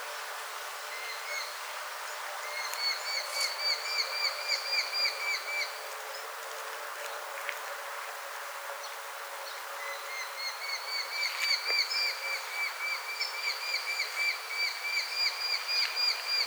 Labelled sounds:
Eurasian Hobby (Falco subbuteo)
- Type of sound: call